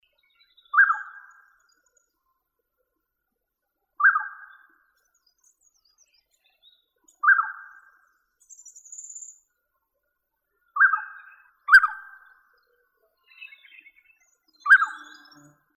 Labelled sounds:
Rusty-cheeked Scimitar Babbler (Erythrogenys erythrogenys)
- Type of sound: call
- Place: Musiyari Uttarakhand, India
- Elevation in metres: 2153
- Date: 2012-05-19 06:00
- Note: This is communication call bird utters every now and then